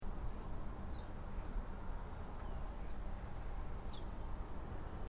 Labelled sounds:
Hume's Leaf Warbler (Phylloscopus humei)
- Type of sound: call
- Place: Croft House Museum (near Dunrossness), Shetland Islands, Scotland, United Kingdom
- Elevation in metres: 40
- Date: 2021-10-19 10:30
- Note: Two calls from vagrant in garden